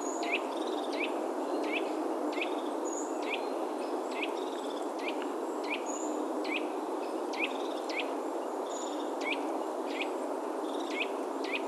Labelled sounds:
Eurasian Nuthatch (Sitta europaea)
- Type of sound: song